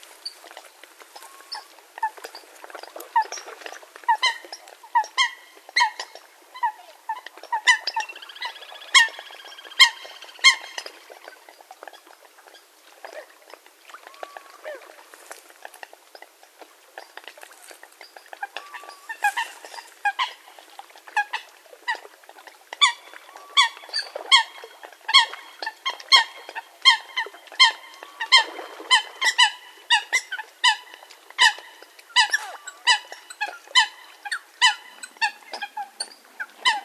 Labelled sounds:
Eurasian Coot (Fulica atra)
- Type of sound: call
- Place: La Puebla del Río, Sevilla, Andalucía, Spain
- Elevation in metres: 10
- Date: 2016-02-03 01:30
- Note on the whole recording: The birds were in a large but shallow pond, with plenty of aquatic vegetation on the shores